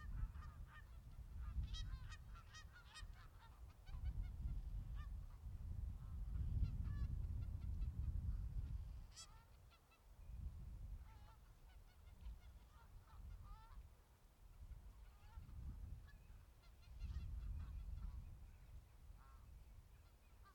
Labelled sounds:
Canada Goose (Branta canadensis)
- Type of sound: call